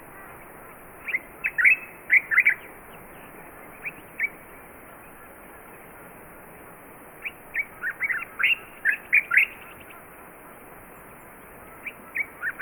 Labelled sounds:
Dark-capped Bulbul (Pycnonotus tricolor)
- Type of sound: song